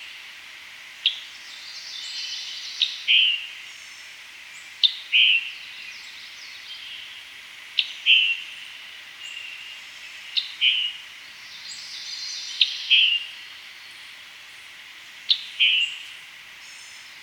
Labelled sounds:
Scarlet Tanager (Piranga olivacea)